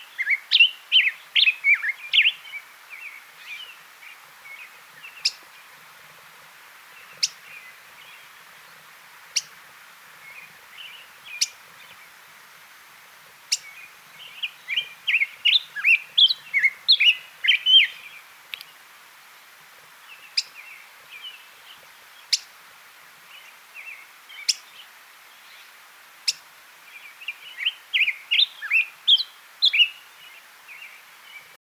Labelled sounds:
Black-headed Grosbeak (Pheucticus melanocephalus)